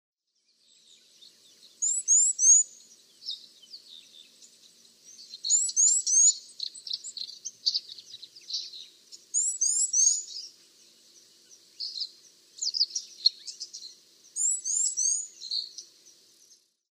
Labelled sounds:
Blue Waxbill (Uraeginthus angolensis)
- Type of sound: call
- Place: Cheetah Inn area, Hoedspruit, Limpopo, South Africa
- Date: 2013-02-11 07:00